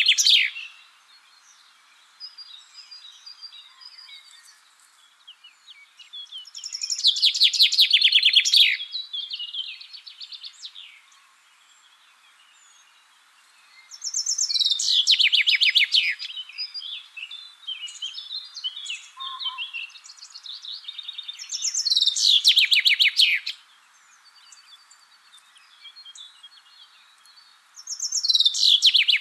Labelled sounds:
Common Chaffinch (Fringilla coelebs)
- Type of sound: song